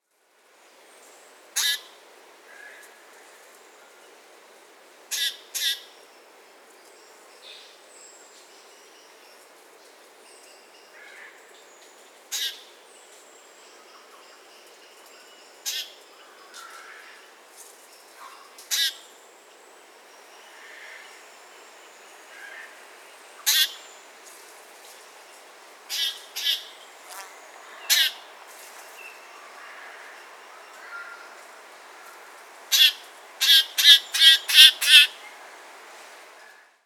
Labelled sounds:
Frill-necked Monarch (Arses lorealis)
- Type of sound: call
- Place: Cook's Hut Camping Area, Iron Range National Park, Queensland, Australia
- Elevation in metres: 40
- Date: 2018-08-29 08:30